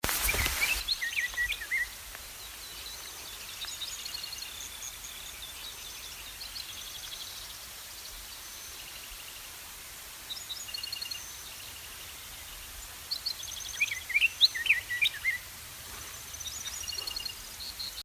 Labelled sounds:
Scott's Oriole (Icterus parisorum)
- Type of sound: song
- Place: Arizona (near Wikieup), Mohave County, Arizona, United States
- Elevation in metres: 1100
- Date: 2017-03-22 08:30